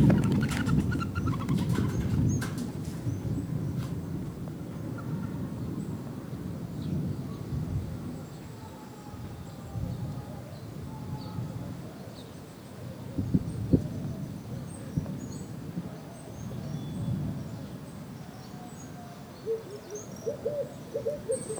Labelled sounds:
Red-eyed Dove (Streptopelia semitorquata)
- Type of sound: song